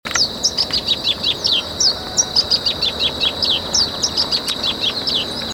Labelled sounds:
Southern Yellowthroat (Geothlypis velata)
- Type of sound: alarm call, song
- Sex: male
- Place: Ribeirão Vermelho, Minas Gerais, Brazil
- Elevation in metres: 750
- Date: 2014-01-08 06:54